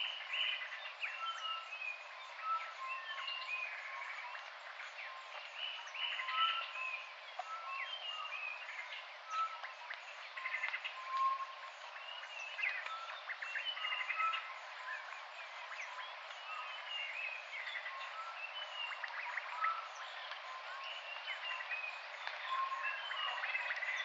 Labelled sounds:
Forest Batis (Batis mixta)